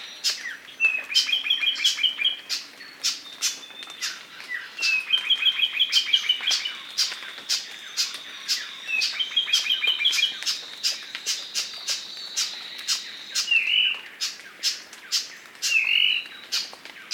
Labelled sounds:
Mountain Mouse-warbler (Origma robusta)